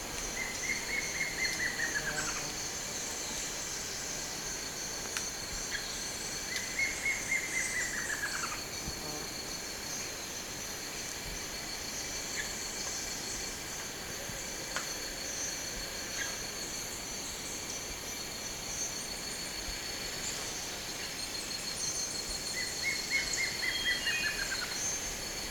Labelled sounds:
Plain Antvireo (Dysithamnus mentalis)
- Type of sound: song
- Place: Wild Sumaco, Napo, Ecuador
- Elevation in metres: 1500
- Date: 2021-09-14 08:00